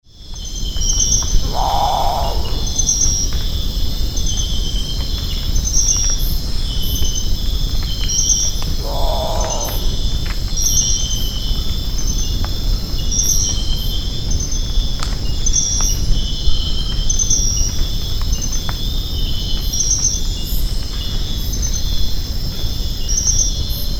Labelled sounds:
Great Potoo (Nyctibius grandis)
- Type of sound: song?
- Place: Sabalillo, Loreto, Peru
- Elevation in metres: 100
- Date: 2009-04-28 5:00